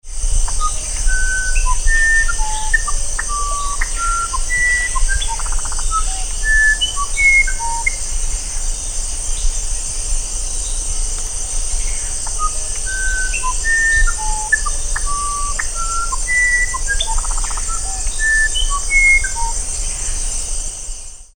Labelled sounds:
Musician Wren (Cyphorhinus arada)
- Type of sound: song
- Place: Pantiacolla Lodge, Manu, Madre de Dios, Peru
- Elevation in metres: 450
- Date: 2008-08-10 07:30